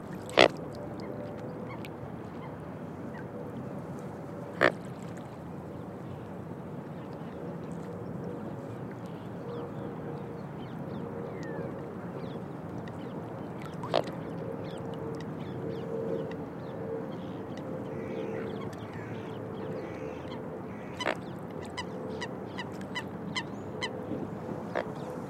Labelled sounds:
Mute Swan (Cygnus olor)
- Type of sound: call
- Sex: female, male
- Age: juvenile
- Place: Kensington Garden, London, England, United Kingdom
- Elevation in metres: 30
- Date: 2016-02-26 07:30